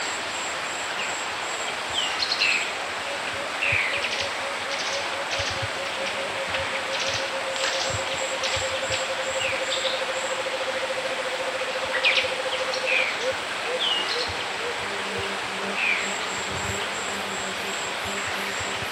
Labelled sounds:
Striated Antthrush (Chamaeza nobilis)